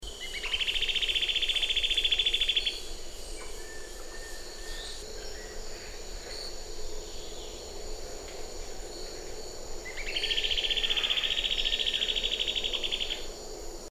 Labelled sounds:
Chestnut-belted Gnateater (Conopophaga aurita)
- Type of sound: song
- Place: Porto Velho, Rondônia, Brazil
- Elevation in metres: 120
- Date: 2015-08-07 09:00